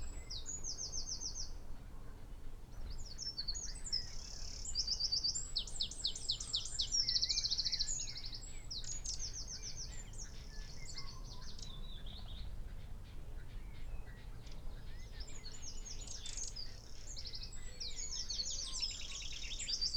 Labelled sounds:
Eurasian Blackcap (Sylvia atricapilla)
- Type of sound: song